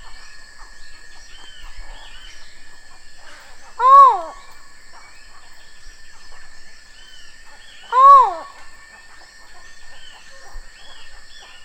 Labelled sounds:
Collared Forest Falcon (Micrastur semitorquatus)
- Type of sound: song